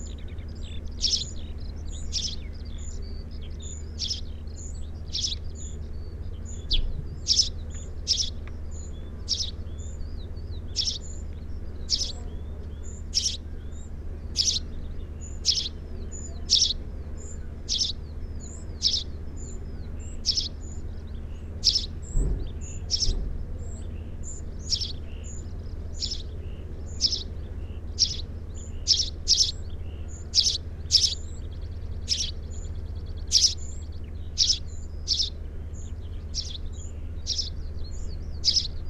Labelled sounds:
Eurasian Tree Sparrow (Passer montanus)
- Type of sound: call